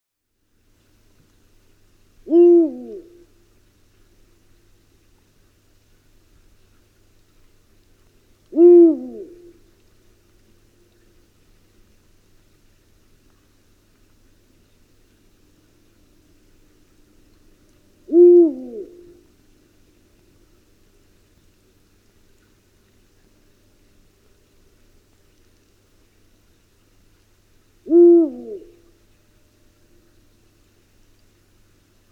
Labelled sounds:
Eurasian Eagle-Owl (Bubo bubo)
- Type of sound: song
- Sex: male
- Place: Umeå stad, Västerbottens län, Sweden
- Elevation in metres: 10
- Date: 2018-04-15 23:30
- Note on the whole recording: An edited version of XC410856 Locality undisclosed